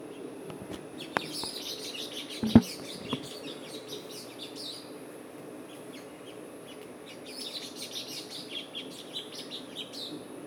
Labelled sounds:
Black Bulbul (Hypsipetes leucocephalus)
- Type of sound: call
- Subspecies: nigerrimus
- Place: Jiji Township (near Jiji), Nantou County, Taiwan Province, Taiwan
- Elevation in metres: 260
- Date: 2018-06-27 08:03